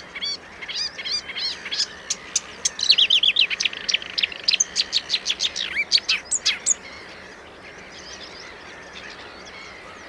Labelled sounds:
Marsh Warbler (Acrocephalus palustris)
- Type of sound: song